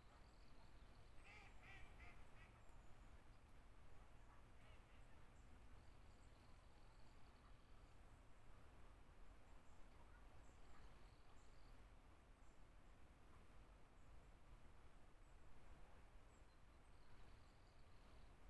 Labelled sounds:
Savi's Warbler (Locustella luscinioides)
- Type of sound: subsong